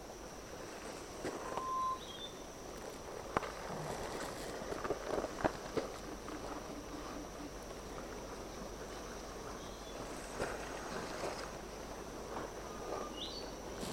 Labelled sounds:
Fiji Bush Warbler (Horornis ruficapilla)
- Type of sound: call
- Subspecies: funebris
- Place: Mt Des Voeux Rd., Taveuni, Fiji
- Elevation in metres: 400
- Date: 2012-09-19 08:30
- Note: Just two calls here, from forest understorey